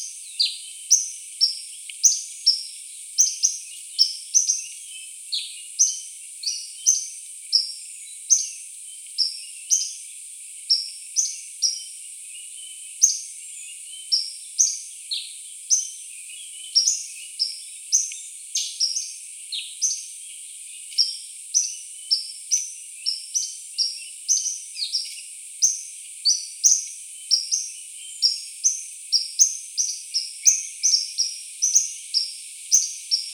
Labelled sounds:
White-tailed Crested Flycatcher (Elminia albonotata)
- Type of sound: song